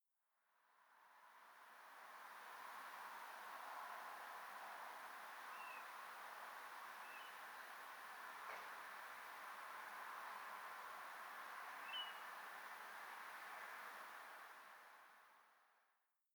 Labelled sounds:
European Golden Plover (Pluvialis apricaria)
- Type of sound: nocturnal flight call
- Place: Poznań, Poznań, wielkopolskie, Poland
- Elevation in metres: 90
- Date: 2019-10-06 01:00